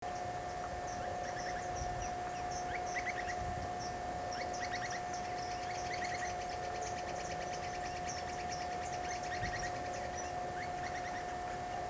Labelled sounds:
Spix's Spinetail (Synallaxis spixi)
- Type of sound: call
- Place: Estância Santa Maria - Jaguarão, Rio Grande do Sul, Brazil
- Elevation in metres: 25
- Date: 2005-09-08 09:34